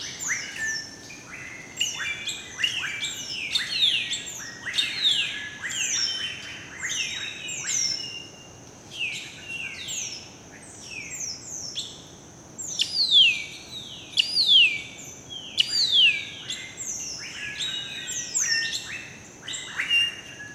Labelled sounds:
Melodious Blackbird (Dives dives)
- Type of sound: call